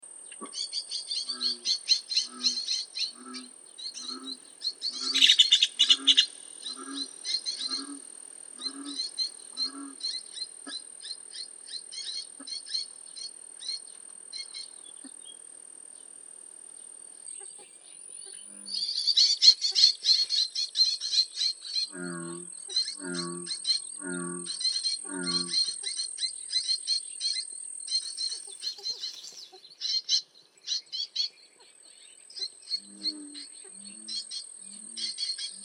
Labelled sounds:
Great-tailed Grackle (Quiscalus mexicanus)
- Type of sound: begging call, call, song
- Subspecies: monsoni
- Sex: female, male, uncertain
- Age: adult, juvenile
- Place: San Bernardino National Wildlife Refuge, Cochise County, Arizona, United States
- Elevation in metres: 1100
- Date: 2020-06-21 11:47
- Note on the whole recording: colony including begging young and then, interval shortened again at 2:05, male four meters up on a lower branch of a willow tree, perched rather vertically, spreading its tail, drooping its wings, and tilting its head forward with each widely-spaced (rather amazing) song; subspecies monsoni historically (but intergrades now??)